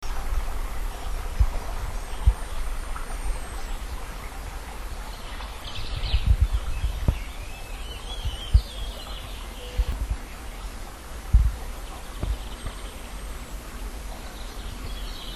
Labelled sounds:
Costa's Hummingbird (Calypte costae)
- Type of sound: song
- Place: Guadalupe Canyon, Hidalgo County, New Mexico, United States
- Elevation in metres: 1300
- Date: 2015-04-25 09:30